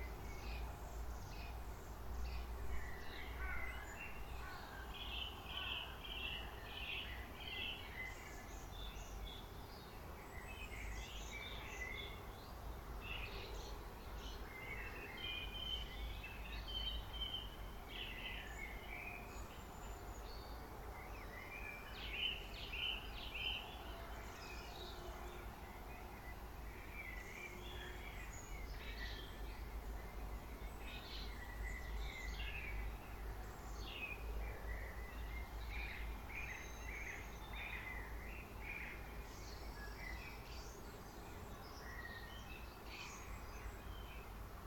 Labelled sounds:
Song Thrush (Turdus philomelos)
- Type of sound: song